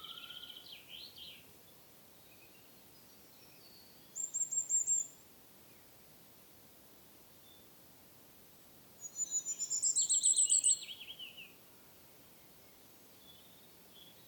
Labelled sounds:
Common Firecrest (Regulus ignicapilla)
- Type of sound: song